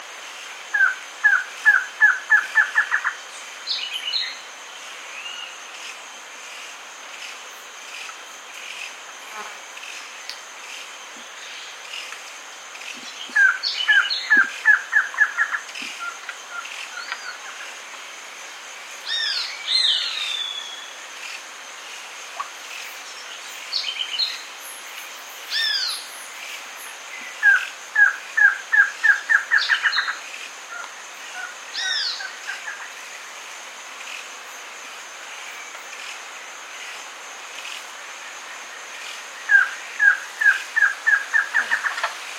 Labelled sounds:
Northern Slaty Antshrike (Thamnophilus punctatus)
- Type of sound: song
- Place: Kourou, Guatemala, French Guiana
- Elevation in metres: 10
- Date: 2018-11-27 11:00